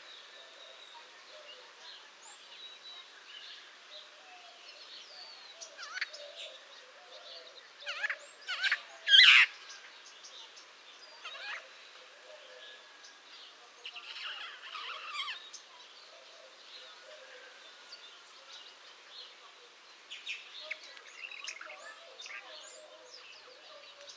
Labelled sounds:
White-fronted Amazon (Amazona albifrons)
- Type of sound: call